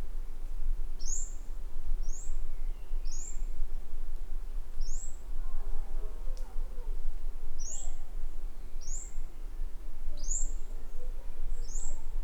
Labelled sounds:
Madeira Firecrest (Regulus madeirensis)
- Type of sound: call